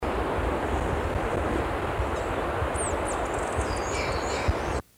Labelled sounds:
Buff-winged Starfrontlet (Coeligena lutetiae)
- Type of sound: flight call
- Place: Napo: 3 km below Oyacachi, Ecuador
- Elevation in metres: 3150
- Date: 1997-04-01 6:45